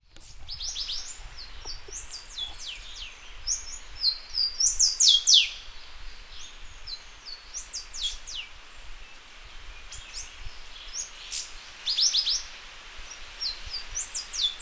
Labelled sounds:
Black-faced Grosbeak (Caryothraustes poliogaster)
- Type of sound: call
- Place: Pooks Hill Lodge (near Springfield), Cayo District, Belize
- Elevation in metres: 90
- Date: 2023-04-20 09:15